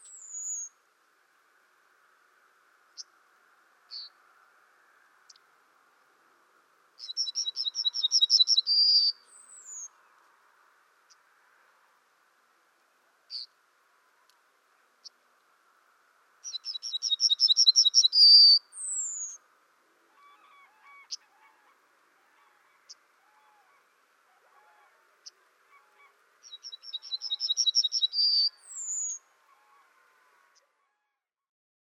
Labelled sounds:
Yellowhammer (Emberiza citrinella)
- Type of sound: song